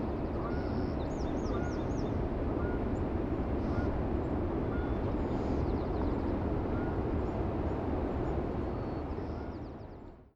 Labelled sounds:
Canada Goose (Branta canadensis)
- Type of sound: flight call